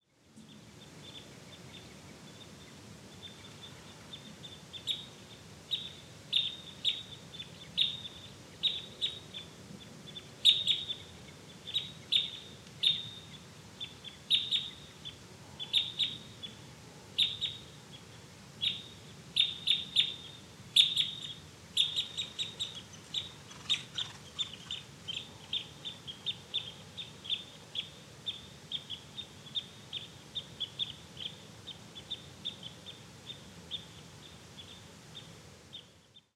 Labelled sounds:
Parrot Crossbill (Loxia pytyopsittacus)
- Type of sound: flight call
- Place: Degersjön, Umeå Municipality, Västerbottens län, Sweden
- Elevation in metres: 50
- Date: 2024-03-07 07:00
- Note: SNR 41dB (ISO/ITU), Call type N21